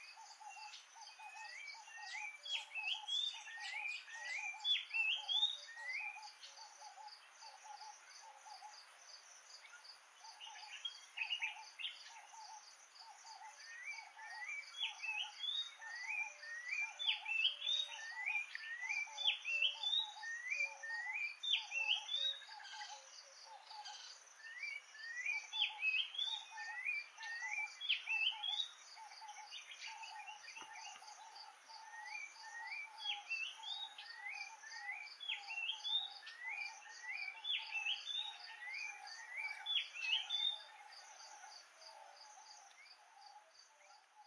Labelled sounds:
Oriole Warbler (Hypergerus atriceps)
- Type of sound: song